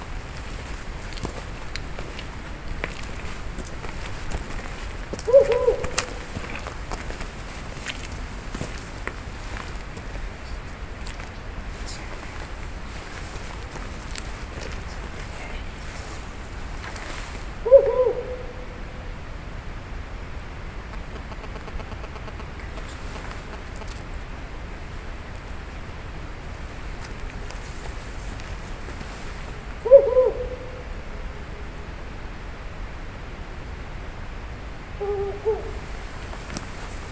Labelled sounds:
Himalayan Owl (Strix nivicolum)
- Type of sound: song
- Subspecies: nivicolum
- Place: Longcanggou, Yingjing, Sichuan, China
- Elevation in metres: 1300
- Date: 2017-05-02 19:30